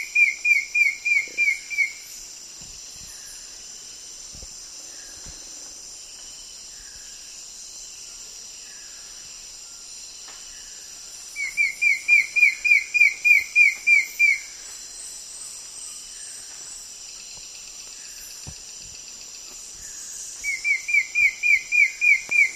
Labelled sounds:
Black-headed Antbird (Percnostola rufifrons)
- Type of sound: song